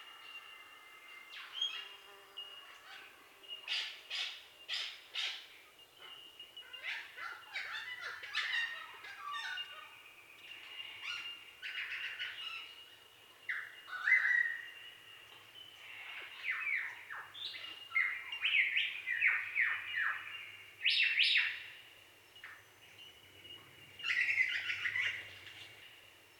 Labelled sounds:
Superb Lyrebird (Menura novaehollandiae)
- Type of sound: song